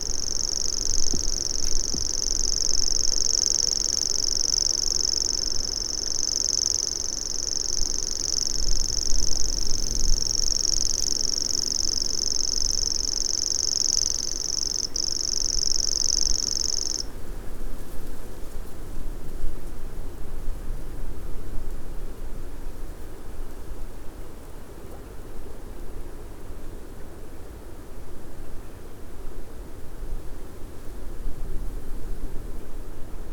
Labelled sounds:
Common Grasshopper Warbler (Locustella naevia)
- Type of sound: song